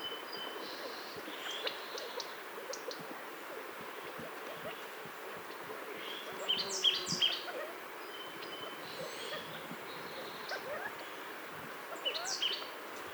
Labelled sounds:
California Quail (Callipepla californica)
- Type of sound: call